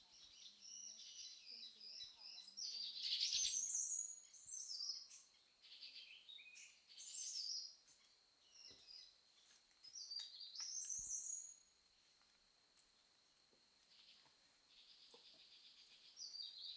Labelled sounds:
Hainan Leaf Warbler (Phylloscopus hainanus)
- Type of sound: song